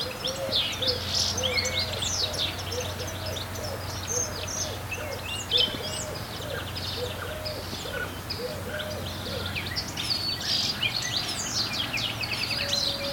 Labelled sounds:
Common Starling (Sturnus vulgaris)
- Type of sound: song